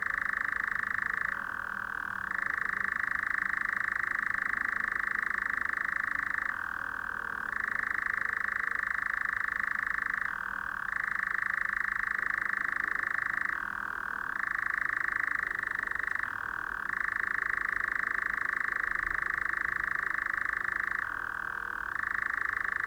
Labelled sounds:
European Nightjar (Caprimulgus europaeus)